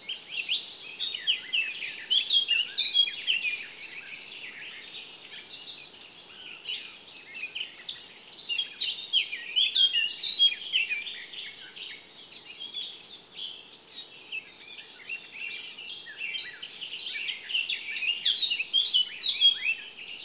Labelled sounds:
Eurasian Blackcap (Sylvia atricapilla)
- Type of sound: song